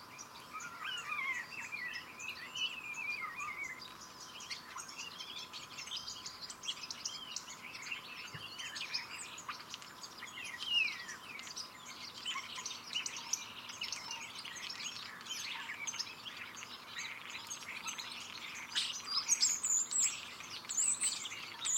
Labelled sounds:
Common Starling (Sturnus vulgaris)